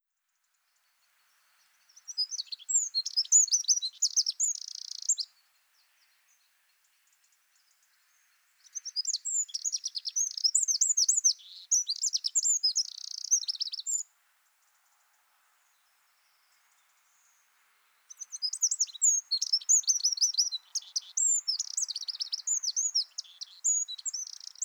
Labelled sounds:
Eurasian Wren (Troglodytes troglodytes)
- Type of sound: song
- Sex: male
- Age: adult
- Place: Embalse de Selga de Ordás, León, Castilla y León, Spain
- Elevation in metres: 950
- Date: 2023-02-17 08:30